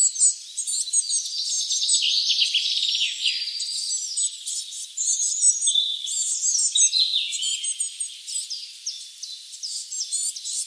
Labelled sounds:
Coal Tit (Periparus ater)
- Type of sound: call